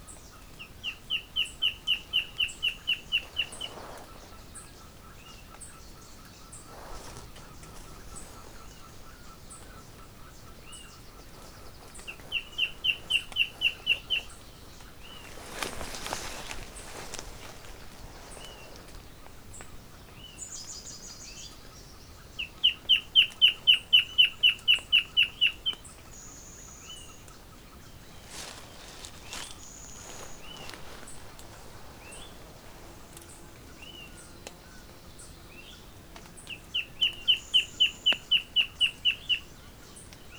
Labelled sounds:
Rufous-breasted Antpitta (Grallaricula leymebambae)
- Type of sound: song
- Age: adult
- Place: Calacali (near Quito), Metropolitan District of Quito, Pichincha, Ecuador
- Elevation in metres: 2500
- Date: 2023-02-15 06:15
- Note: Not modified. Narrow trail into the roadside forest. Same bird as on XC857783 and XC85788